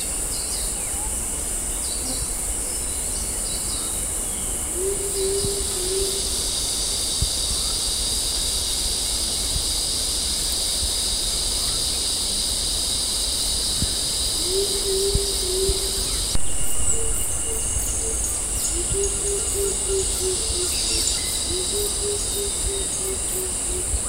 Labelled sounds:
Black-throated Coucal (Centropus leucogaster)
- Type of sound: song